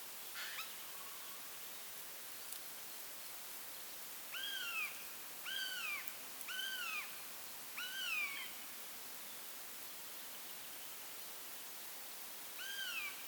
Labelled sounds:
Eurasian Jay (Garrulus glandarius)
- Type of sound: call, imitation
- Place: Grande-Rivière Château, Jura, Bourgogne-Franche-Comté, France
- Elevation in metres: 1100
- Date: 2021-03-31 07:00